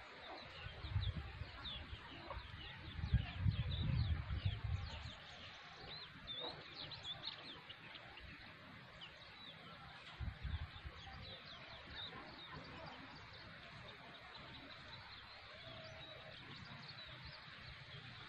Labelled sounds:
Pale White-eye (Zosterops flavilateralis)
- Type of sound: song